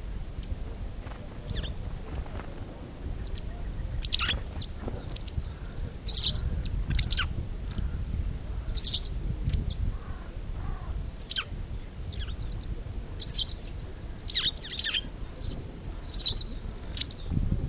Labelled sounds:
White Wagtail (Motacilla alba)
- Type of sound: call